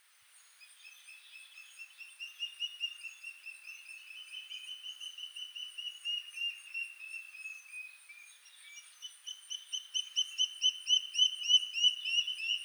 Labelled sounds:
Senegal Thick-knee (Burhinus senegalensis)
- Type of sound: song
- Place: Toubacouta (mangrove), Fatick, Senegal
- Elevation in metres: 0
- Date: 2017-06-17 20:00
- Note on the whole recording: At least two birds calling at dusk, on edge of mangrove